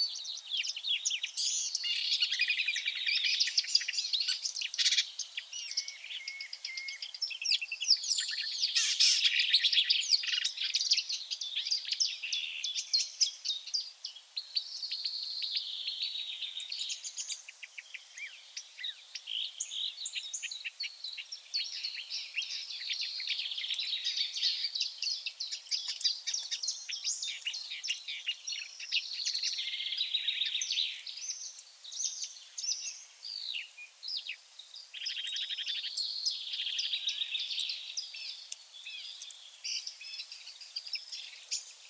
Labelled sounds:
Marsh Warbler (Acrocephalus palustris)